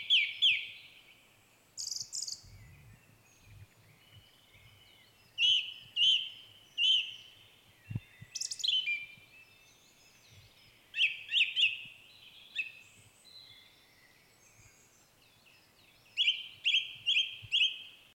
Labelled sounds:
Song Thrush (Turdus philomelos)
- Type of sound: song